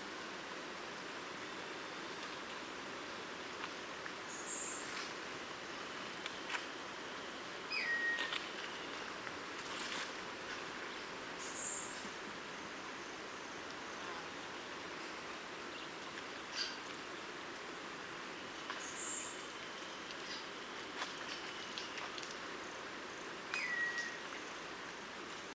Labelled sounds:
Rufous-tailed Attila (Attila phoenicurus)
- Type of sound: call